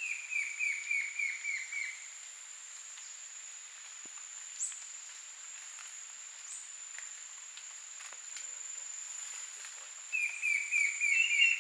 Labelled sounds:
Fringe-backed Fire-eye (Pyriglena atra)
- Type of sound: song